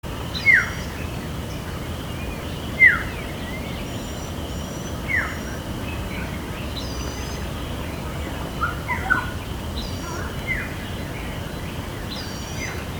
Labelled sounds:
Black-headed Oriole (Oriolus larvatus)
- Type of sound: call
- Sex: male
- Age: adult
- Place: Dududu (near Emahlathini), Ugu District Municipality, KwaZulu-Natal, South Africa
- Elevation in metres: 240
- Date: 2023-01-21 09:00